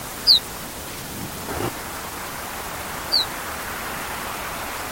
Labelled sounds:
Pine Bunting (Emberiza leucocephalos)
- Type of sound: call, flight call
- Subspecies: leucocephalos
- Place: Akzu Canyon, Akzu-Dzhabagly Nature Reserve, Southern Kazakhstan Province, Kazakhstan
- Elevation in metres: 1400
- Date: 2012-10-03 09:00